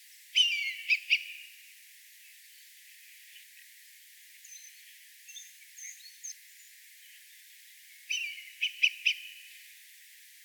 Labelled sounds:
Black Kite (Milvus migrans)
- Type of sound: flight call
- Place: Laroin, Pyrénées-Atlantiques, Nouvelle-Aquitaine, France
- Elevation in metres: 180
- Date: 2018-04-10 17:00